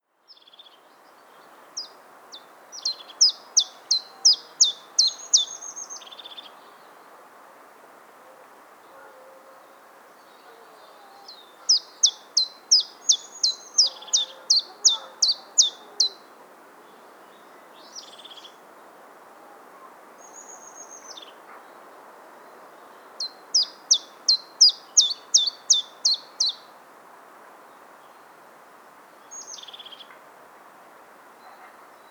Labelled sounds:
Common Chiffchaff (Phylloscopus collybita)
- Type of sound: song
- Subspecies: collybita
- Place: Mercantour National Park (near Breil-sur-Roya), Alpes-Maritimes, Provence-Alpes-Côte d'Azur, France
- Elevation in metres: 500
- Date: 2015-04-06 15:30
- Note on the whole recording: High pass filter (2000Hz, 6dB)